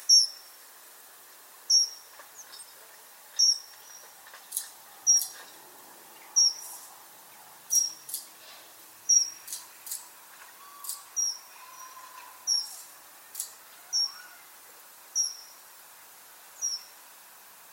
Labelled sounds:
Dunnock (Prunella modularis)
- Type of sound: call
- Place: Brederolaan, Eindhoven, Noord-Brabant, Netherlands
- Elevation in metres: 20
- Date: 2021-09-22 17:21